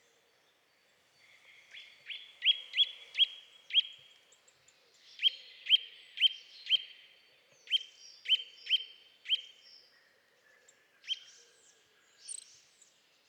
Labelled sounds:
Eurasian Nuthatch (Sitta europaea)
- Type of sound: call
- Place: Chassey, Côte-d'Or, Bourgogne-Franche-Comté, France
- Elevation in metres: 340
- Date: 2023-03-28 09:00
- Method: in the hand